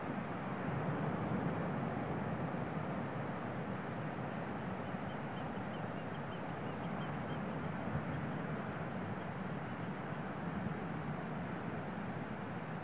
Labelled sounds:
Song Thrush (Turdus philomelos)
- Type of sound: nocturnal flight call
- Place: Derrynafinnia, County Cork, Ireland
- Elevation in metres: 0
- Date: 2022-09-19 04:30